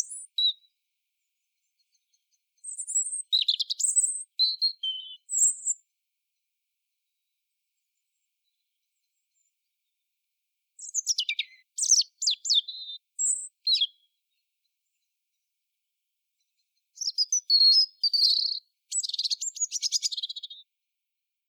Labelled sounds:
European Robin (Erithacus rubecula)
- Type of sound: song